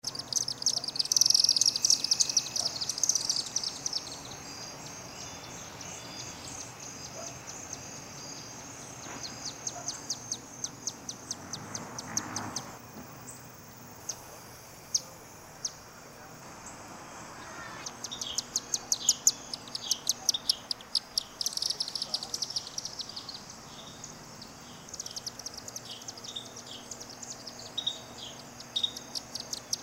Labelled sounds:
Chimney Swift (Chaetura pelagica)
- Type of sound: call
- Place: Knoxville, Tennessee, United States
- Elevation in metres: 150
- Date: 2011-09-25
- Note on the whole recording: A group of about twenty birds circling and gathering before roosting in a neighbors chimney